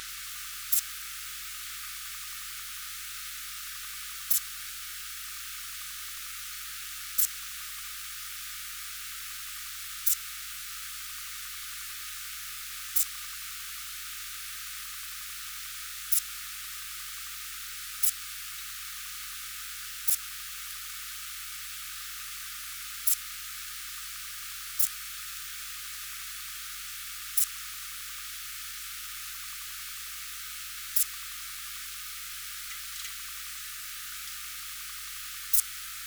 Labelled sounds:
Maquis Bush-cricket (Rhacocleis silvestrii)
- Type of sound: calling song
- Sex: male
- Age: adult
- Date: 2005-10-12
- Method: studio recording
- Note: original filename: PTSI0510.wav, Datum und Temperatur unklar, 1 kHz Hochpass